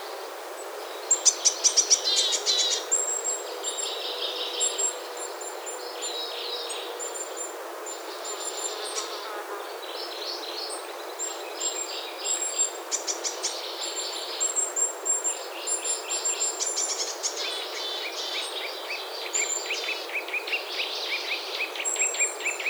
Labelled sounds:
Eurasian Nuthatch (Sitta europaea)
- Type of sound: song